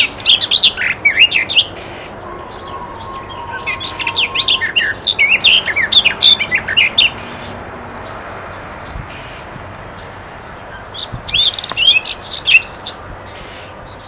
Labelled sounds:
Garden Warbler (Sylvia borin)
- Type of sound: song